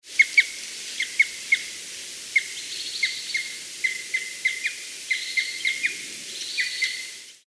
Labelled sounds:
Red Crossbill (Loxia curvirostra)
- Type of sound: alarm call
- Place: Korantberget, Sweden
- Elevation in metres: 260
- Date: 2022-02-05 14:23